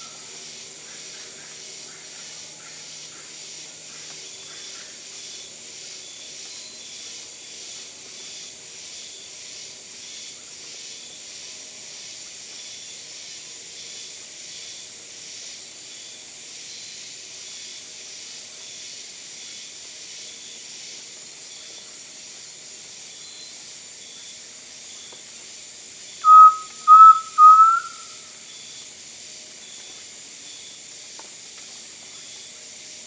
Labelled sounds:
Undulated Tinamou (Crypturellus undulatus)
- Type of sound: song